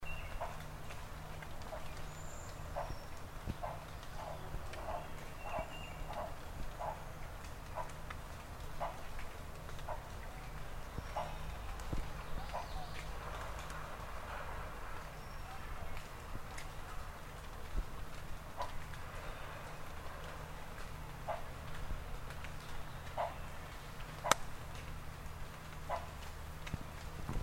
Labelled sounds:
Bronze Frog (Aquarana clamitans)
- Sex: male
- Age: adult
- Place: Jane E. Lytle Arboretum (Croton Arboretum), Croton, New York, United States
- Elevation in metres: 20
- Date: 2014-06-26 07:00
- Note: Uncertain of the function of this kind of call series. Rain also heard